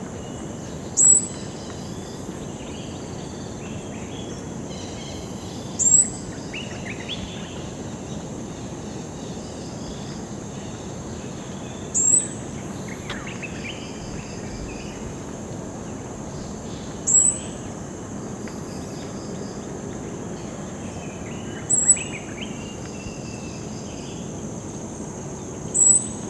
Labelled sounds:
Orange-bellied Flowerpecker (Dicaeum trigonostigma)
- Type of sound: song
- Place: Central Catchment Nature Reserve, Singapore
- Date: 2020-08-19 08:27
- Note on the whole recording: Male. Same bird as the other recording by me, three minutes apart